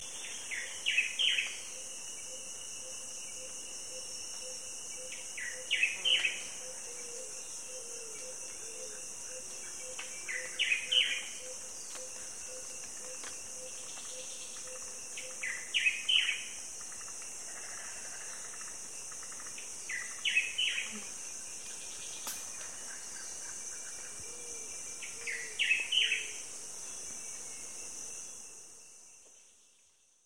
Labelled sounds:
Red-tailed Greenbul (Criniger calurus)
- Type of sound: song
- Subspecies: verreauxi
- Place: Forêt classée de Yapo, Lagunes District, Ivory Coast
- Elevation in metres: 70
- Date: 2020-01-17 09:30